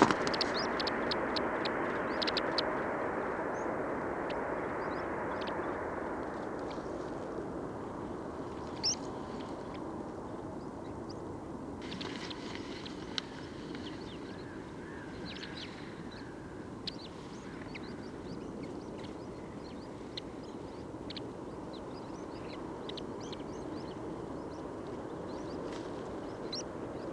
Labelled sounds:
Lapland Longspur (Calcarius lapponicus)
- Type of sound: flight call